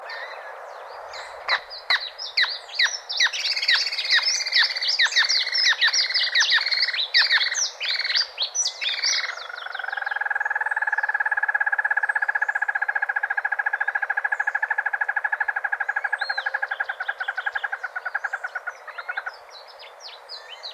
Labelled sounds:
Ash-colored Tapaculo (Myornis senilis)
- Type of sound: call, song, excited calls
- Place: Carpish Tunnel, Huánuco, Peru
- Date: 2008-07-31 06:30